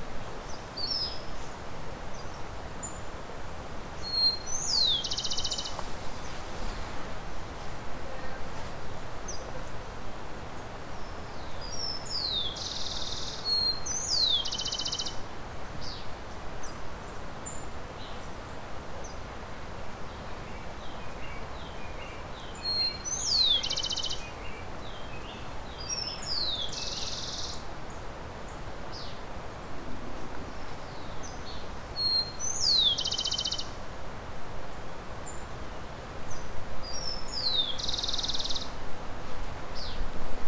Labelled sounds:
Rufous-collared Sparrow (Zonotrichia capensis)
- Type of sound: song